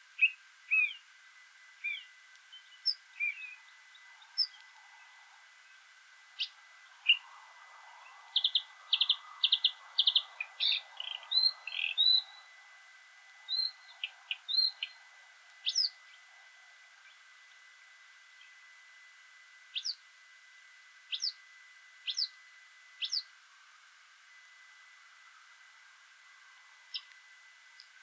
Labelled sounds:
Marsh Warbler (Acrocephalus palustris)
- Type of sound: song